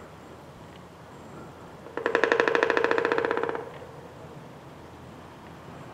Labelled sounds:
Pileated Woodpecker (Dryocopus pileatus)
- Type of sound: drumming
- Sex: male
- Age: adult
- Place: Iekel Rd, Hastings County, Ontario, Canada
- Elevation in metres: 360
- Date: 2023-12-24 08:30
- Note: Captured from a video, see eBird list